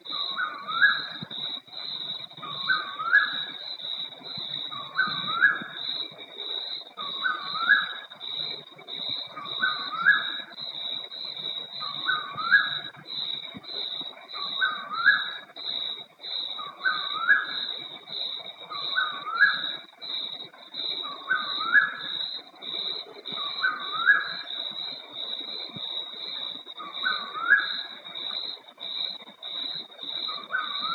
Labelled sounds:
Silky-tailed Nightjar (Antrostomus sericocaudatus)
- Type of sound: song
- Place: Tapiraí, São Paulo, Brazil
- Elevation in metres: 420
- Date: 2019-08-12 21:30
- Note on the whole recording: Many of the same singing on this road